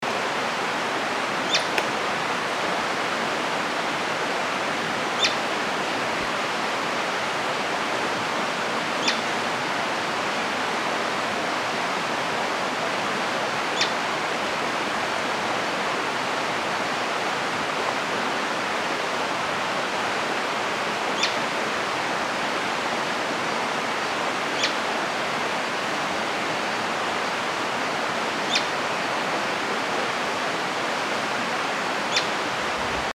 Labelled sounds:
Atlantic Royal Flycatcher (Onychorhynchus swainsoni)
- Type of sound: song
- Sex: female
- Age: adult
- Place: Parque Natural Municipal do Trabiju, Brazil
- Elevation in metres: 750
- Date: 2020-11-17 08:30